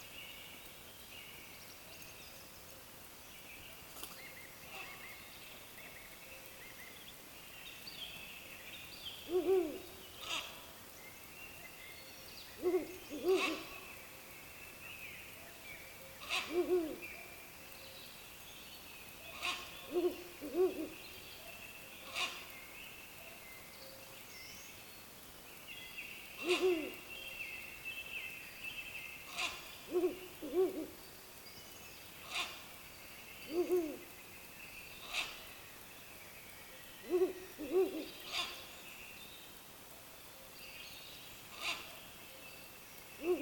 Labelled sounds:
Ural Owl (Strix uralensis)
- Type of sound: duet, song
- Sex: female, male
- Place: Pillapalu, Anija Parish, Harju maakond, Estonia
- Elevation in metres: 80
- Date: 2020-05-29 03:30